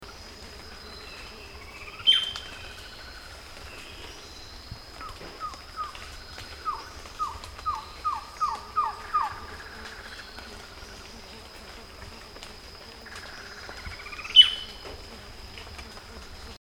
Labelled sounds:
Greyish Mourner (Rhytipterna simplex)
- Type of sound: song
- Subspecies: simplex
- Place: RPPN Estação Veracel, Porto Seguro-BA, Bahia, Brazil
- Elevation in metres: 80
- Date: 2022-07-03 07:00